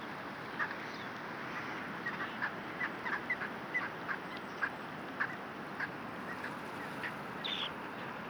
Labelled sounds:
Red Knot (Calidris canutus)
- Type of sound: call
- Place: Nowy Dwór Gdański County, Pomeranian Voivodeship, Poland
- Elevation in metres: 0
- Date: 2023-09-18 08:30